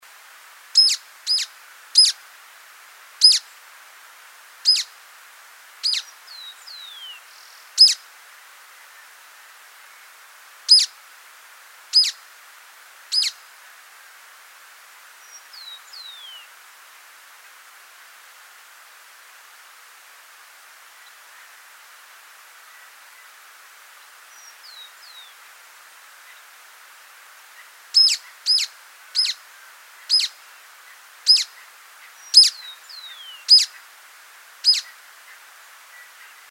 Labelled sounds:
Golden-crowned Flycatcher (Myiodynastes chrysocephalus)
- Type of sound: song
- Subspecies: minor
- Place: Tandayapa Bird Lodge, Tandayapa Valley, Pichincha, Ecuador
- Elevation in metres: 1780
- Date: 2001-01-18 06:30